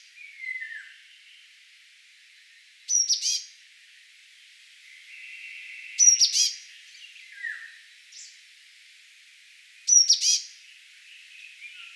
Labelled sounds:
Azure Tit (Cyanistes cyanus)
- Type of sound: call